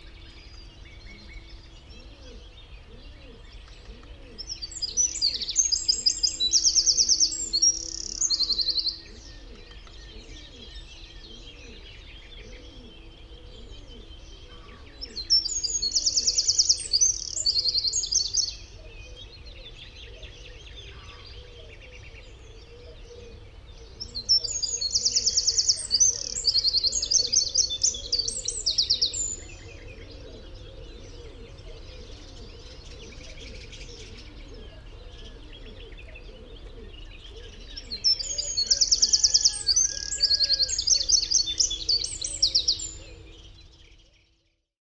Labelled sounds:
Eurasian Wren (Troglodytes troglodytes)
- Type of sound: call